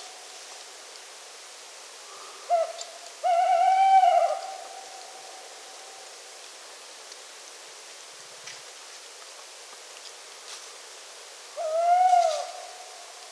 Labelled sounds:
Tawny Owl (Strix aluco)